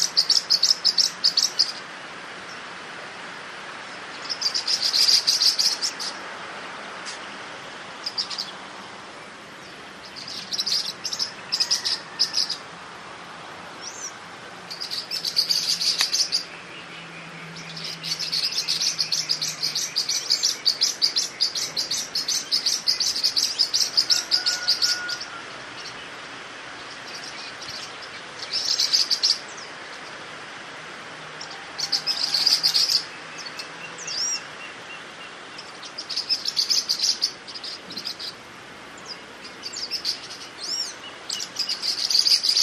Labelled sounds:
Pacific Parrotlet (Forpus coelestis)
- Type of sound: song